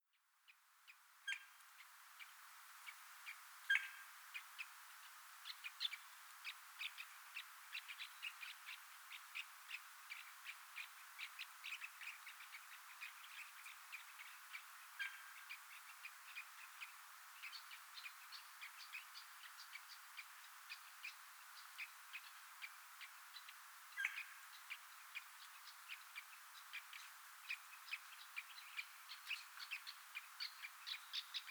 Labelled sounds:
Crag Chilia (Ochetorhynchus melanurus)
- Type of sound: call
- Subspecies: melanurus
- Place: Camino Embalse El Yeso #2, Chile
- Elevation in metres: 1600
- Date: 2015-02-22 04:00